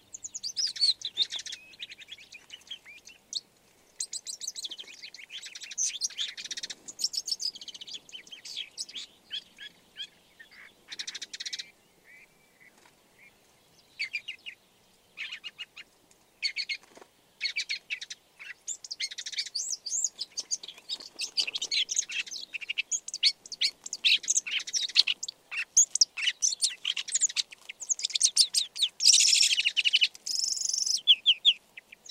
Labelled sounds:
Red-backed Shrike (Lanius collurio)